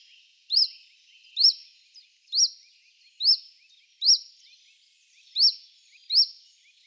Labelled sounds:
Common Chiffchaff (Phylloscopus collybita)
- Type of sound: call
- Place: bois de Feuguerolles (near Feuguerolles-Bully), Calvados, Normandy, France
- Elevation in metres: 60
- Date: 2024-03-30 10:14